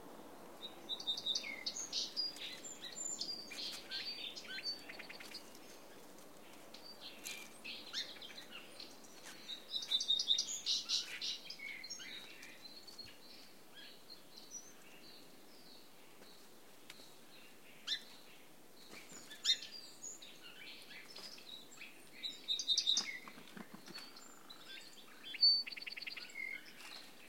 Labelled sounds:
Song Sparrow (Melospiza melodia)
- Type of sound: call, song
- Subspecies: fallax
- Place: Bill Williams River NWR, Arizona, United States
- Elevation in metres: 150
- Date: 2013-02-01 10:15
- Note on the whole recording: Several males (3-5) countersinging